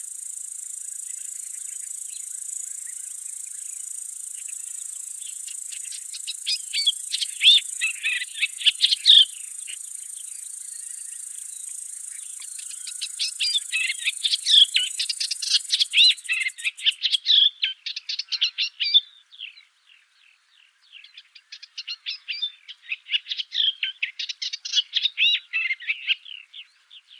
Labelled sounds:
Eastern Olivaceous Warbler (Iduna pallida)
- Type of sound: song